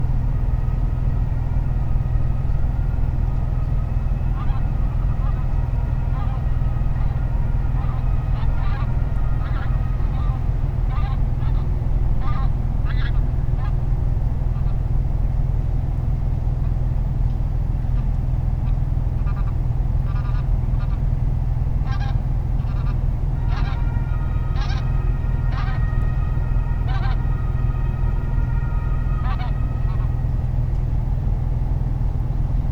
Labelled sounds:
Tundra Bean Goose (Anser serrirostris)
- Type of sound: nocturnal flight call
- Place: Bremerhaven, Bremen, Germany
- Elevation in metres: 10
- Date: 2023-11-12 02:30